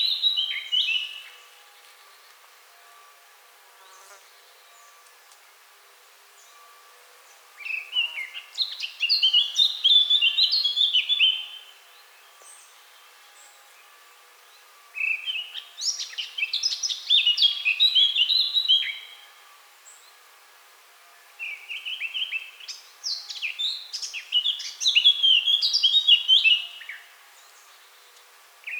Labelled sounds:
Eurasian Blackcap (Sylvia atricapilla)
- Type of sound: song